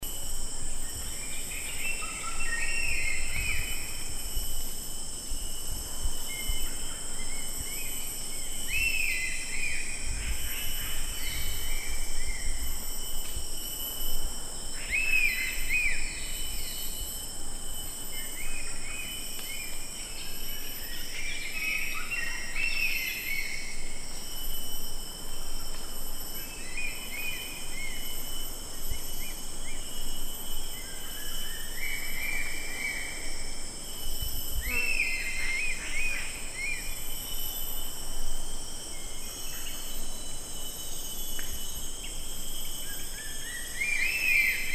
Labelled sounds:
Crested Serpent Eagle (Spilornis cheela)
- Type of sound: duet, duet in flight
- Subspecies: malayensis
- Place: Sungai Menyala Forest Reserve, Negri Sembilan, Malaysia
- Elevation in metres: 30
- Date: 2011-10-24 09:30